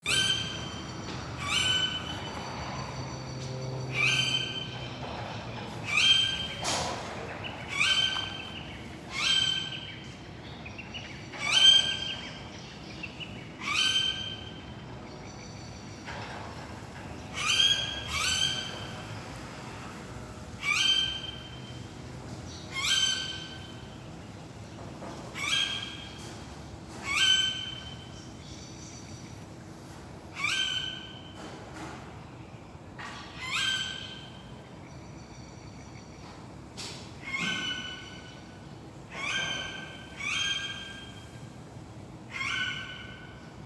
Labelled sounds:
Blue-faced Honeyeater (Entomyzon cyanotis)
- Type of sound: call
- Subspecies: albipennis
- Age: adult
- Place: Charles Darwin University, Darwin Municipality, Northern Territory, Australia
- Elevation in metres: 10
- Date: 2021-05-17 09:11
- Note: call made by adult foraging in exposed rafters of building; some echo effect present in recording